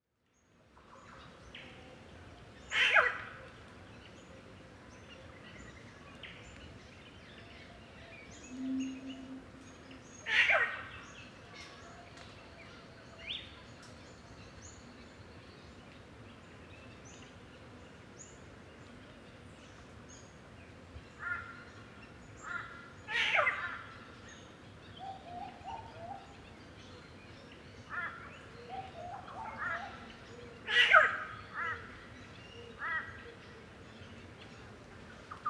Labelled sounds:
Green Oriole (Oriolus flavocinctus)
- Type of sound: call
- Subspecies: flavotinctus
- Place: Coen River, Oyala Thumotang National Park, Queensland, Australia
- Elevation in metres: 80
- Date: 2018-08-30 08:00
- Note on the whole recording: Sneeze call